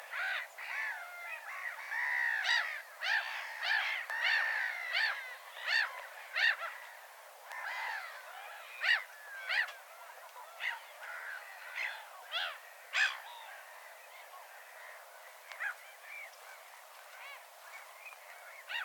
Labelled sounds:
Black-headed Gull (Chroicocephalus ridibundus)
- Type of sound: call, flight call
- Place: Labenne, Landes forest, Aquitaine, France
- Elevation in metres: 0
- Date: 2023-03-20 10:00